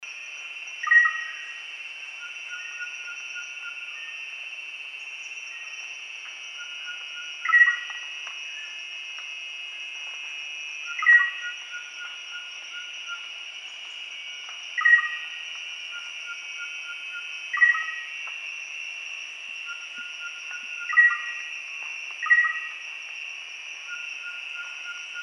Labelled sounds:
Greater Racket-tailed Drongo (Dicrurus paradiseus)
- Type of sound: song
- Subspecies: platurus
- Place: Teupah Selatan, Kabupaten Simeulue, Aceh, Indonesia
- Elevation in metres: 60
- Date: 2019-08-31 06:13